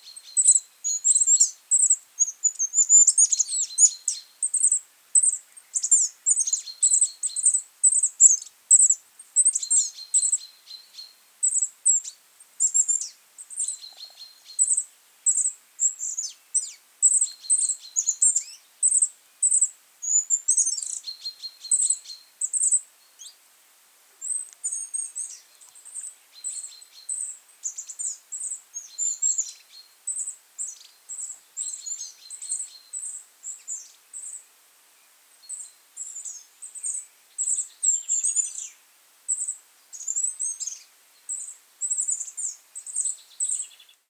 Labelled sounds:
Goldcrest (Regulus regulus)